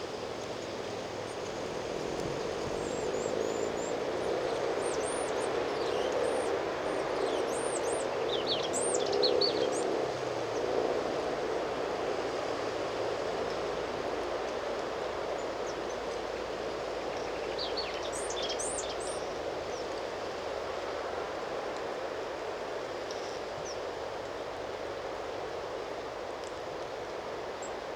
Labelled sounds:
European Crested Tit (Lophophanes cristatus)